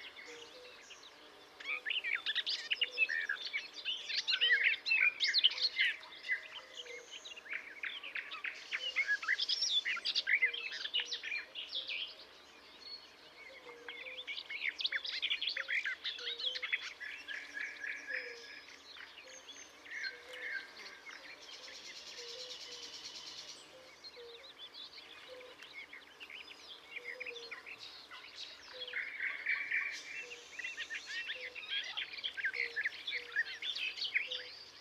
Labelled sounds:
Garden Warbler (Sylvia borin)
- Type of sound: song